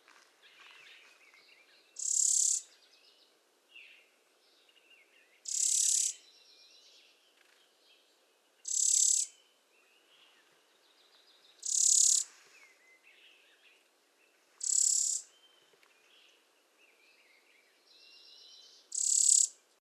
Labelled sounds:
Crescent-chested Warbler (Oreothlypis superciliosa)
- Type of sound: song